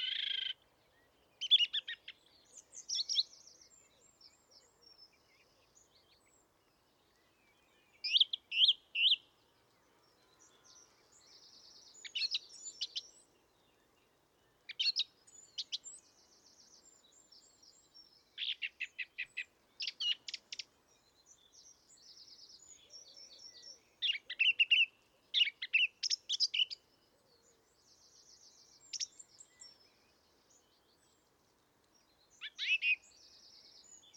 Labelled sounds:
Song Thrush (Turdus philomelos)
- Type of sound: song